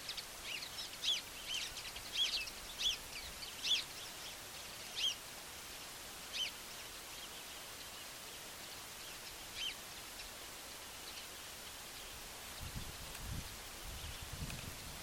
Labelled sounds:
Spanish Sparrow (Passer hispaniolensis)
- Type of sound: call